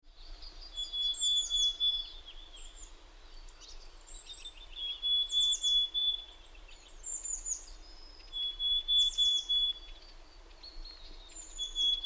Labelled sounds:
Willow Tit (Poecile montanus)
- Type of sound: song
- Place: Gmina Lipowiec Kościelny, mławski, mazowieckie, Poland
- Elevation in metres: 160
- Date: 2017-03-10 07:00